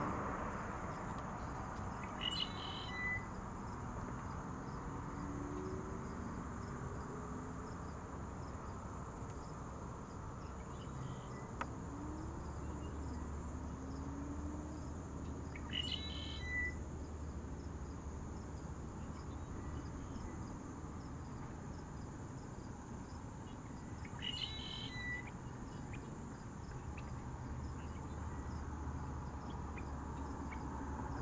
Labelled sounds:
Red-winged Blackbird (Agelaius phoeniceus)
- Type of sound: call, song
- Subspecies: sonoriensis
- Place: Gilbert, Maricopa County, Arizona, United States
- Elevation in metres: 400
- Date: 2016-07-08 08:00
- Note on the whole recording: Apparently nesting in a corn field; singing from perches along telephone wires at the edge of Recker Rd. Several singing males present. Interfering traffic noise was spliced out